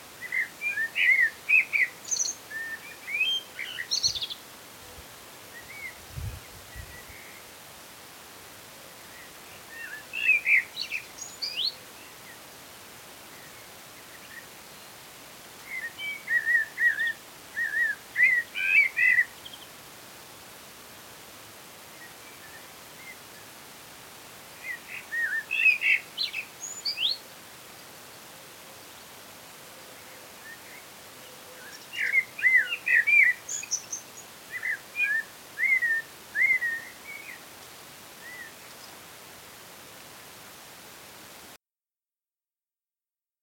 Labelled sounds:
Common Blackbird (Turdus merula)
- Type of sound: song